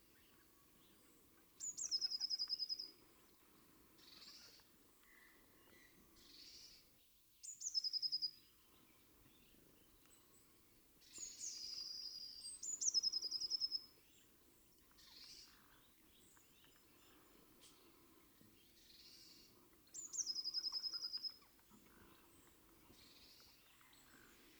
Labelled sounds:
Eurasian Blue Tit (Cyanistes caeruleus)
- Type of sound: song